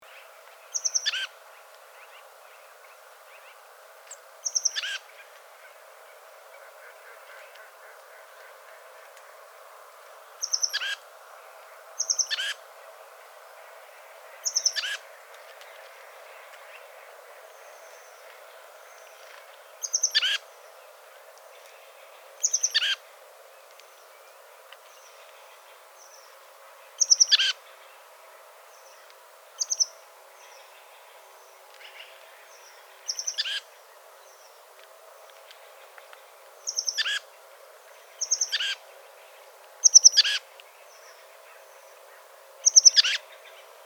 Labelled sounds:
Oak Titmouse (Baeolophus inornatus)
- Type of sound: call
- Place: Happy Canyon Road, Santa Barbara Co., California, United States
- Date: 2009-01-05 07:00